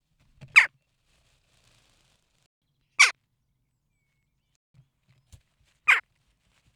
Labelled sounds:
Western Jackdaw (Coloeus monedula)
- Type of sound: call
- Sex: female
- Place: Great Britain (near Hessay), York, England, United Kingdom
- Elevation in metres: 20
- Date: 2021-04-12 07:00
- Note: call from incubating female at nest (3 separate cuts); very close, mic in nest, unmodified recording